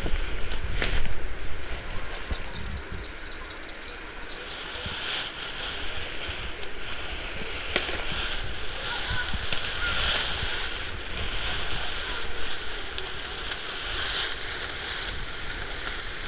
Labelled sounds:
Greater Yellow Finch (Sicalis auriventris)
- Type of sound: song